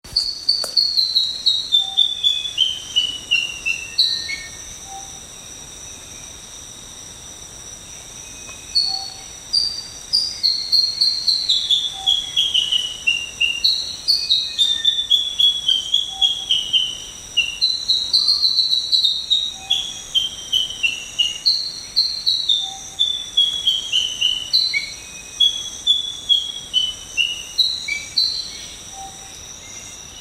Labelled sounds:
Olive Sunbird (Cyanomitra olivacea)
- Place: Mipoundi, Lekoko, Haut-Ogooue, Gabon
- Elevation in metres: 650
- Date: 2021-06-14 08:17
- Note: At the edge of a secondary forest, around a mixt flock with oriolus brachyrynchus